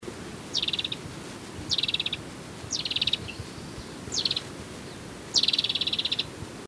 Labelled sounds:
Mountain Wren (Troglodytes solstitialis)
- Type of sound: call
- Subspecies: solstitialis
- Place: Loja: Cerro Acanamá, Ecuador
- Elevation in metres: 3100
- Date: 1990-09-07